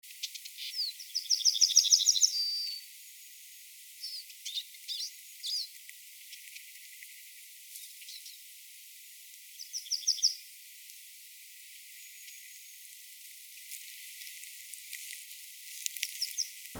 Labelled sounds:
Yellowhammer (Emberiza citrinella)
- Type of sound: call, song
- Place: Urzhumka, Zvenigovsky District, Mari El Republic, Russian Federation
- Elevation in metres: 60
- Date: 2014-03-30 10:00